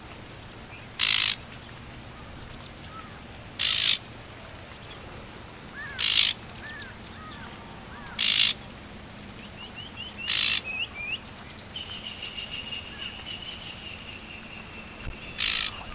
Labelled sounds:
Blyth's Reed Warbler (Acrocephalus dumetorum)
- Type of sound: call
- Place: Sigiriya forest, Sri Lanka
- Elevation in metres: 200
- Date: 2014-12-10 15:30
- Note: In grasses next to a small lake